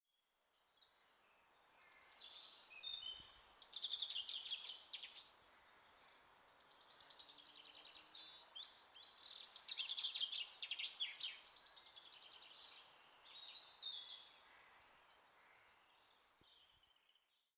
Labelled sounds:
Common Chaffinch (Fringilla coelebs)
- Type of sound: song
- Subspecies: gengleri
- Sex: male
- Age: adult
- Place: Peak Vale, Buxton, Derbyshire, England, United Kingdom
- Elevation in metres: 320
- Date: 2021-02-25 16:30